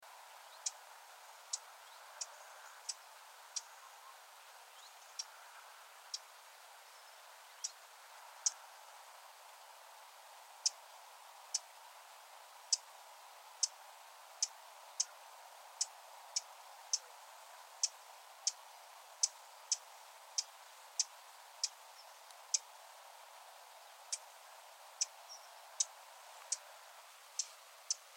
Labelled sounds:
Lesser Whitethroat (Curruca curruca)
- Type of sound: call
- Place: Gebrande Kamp, Milsbeek, Netherlands
- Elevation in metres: 10
- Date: 2021-08-27 09:00
- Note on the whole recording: Eating from hawthorn berries